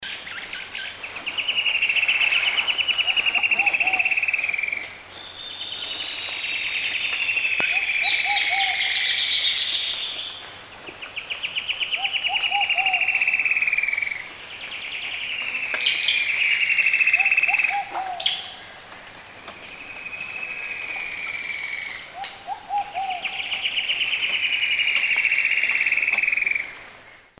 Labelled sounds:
Leaden Antwren (Myrmotherula assimilis)
- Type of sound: song
- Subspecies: assimilis
- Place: Anavilhanas Archipelago, Brazil
- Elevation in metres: 16
- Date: 2001-07-02 06:32
- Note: Flooded igapó forest. Natural. At least three birds singing